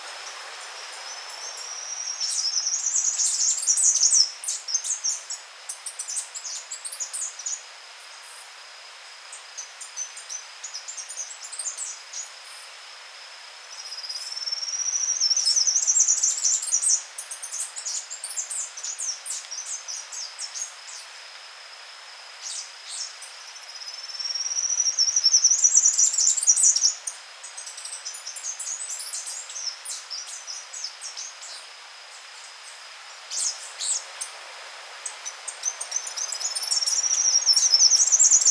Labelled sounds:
Three-striped Warbler (Basileuterus tristriatus)
- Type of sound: song
- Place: RNA Arrierito Anqioqueño, Anorí, Antioquia, Colombia
- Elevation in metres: 1600
- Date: 2020-03-08 16:30